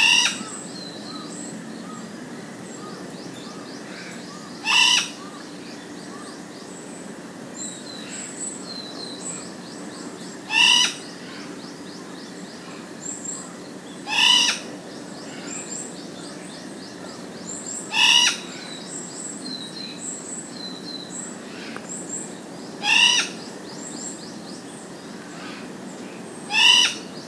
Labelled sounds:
Lidth's Jay (Garrulus lidthi)
- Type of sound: call